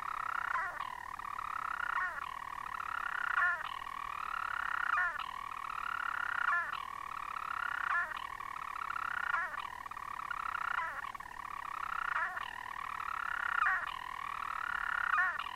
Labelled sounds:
European Storm Petrel (Hydrobates pelagicus)
- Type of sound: song